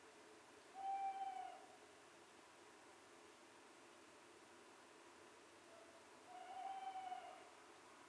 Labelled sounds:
Tawny Owl (Strix aluco)
- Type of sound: call, song
- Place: Vigo, Pontevedra, Galicia, Spain
- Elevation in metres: 40
- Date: 2023-10-08 04:48